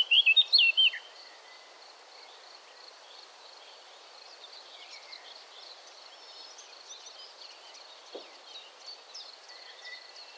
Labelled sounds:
Eurasian Blackcap (Sylvia atricapilla)
- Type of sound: song